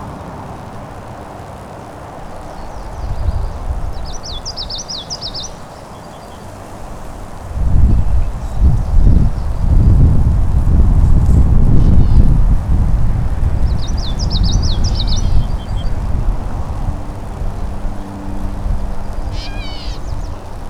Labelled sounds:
Common Yellowthroat (Geothlypis trichas)
- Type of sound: song